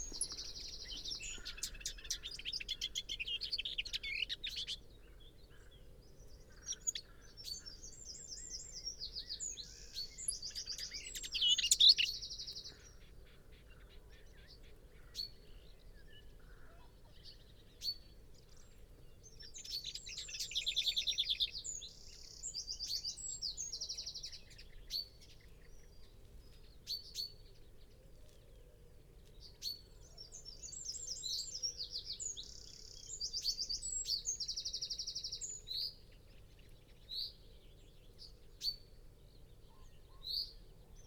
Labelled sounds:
Lesser Whitethroat (Curruca curruca)
- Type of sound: song
- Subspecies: curruca
- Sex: male
- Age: adult
- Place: Ryedale District (near Weaverthorpe), North Yorkshire, England, United Kingdom
- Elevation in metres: 90
- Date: 2022-04-29 06:15